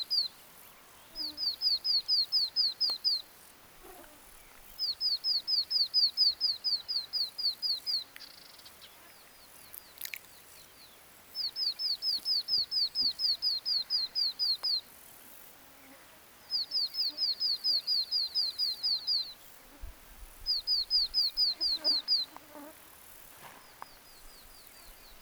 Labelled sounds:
Rufous-eared Warbler (Malcorus pectoralis)
- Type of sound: call